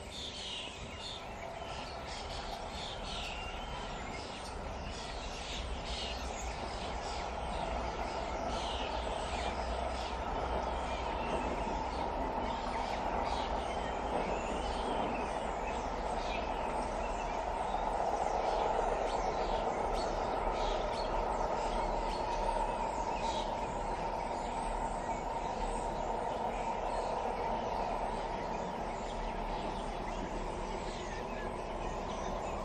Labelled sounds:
Common Starling (Sturnus vulgaris)
- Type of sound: call